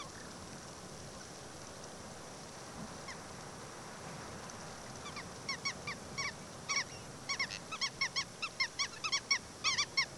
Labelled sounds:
Black-tailed Godwit (Limosa limosa)
- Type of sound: call
- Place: Coddstown, Wexford, County Wexford, Ireland
- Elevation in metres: 0
- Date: 2022-05-13 07:30